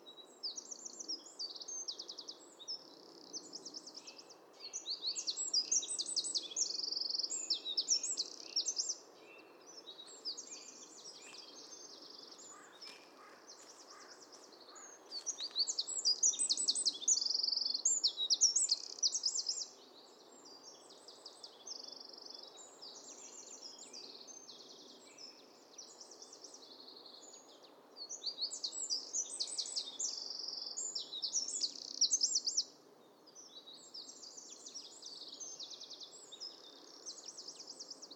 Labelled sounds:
Eurasian Wren (Troglodytes troglodytes)
- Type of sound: song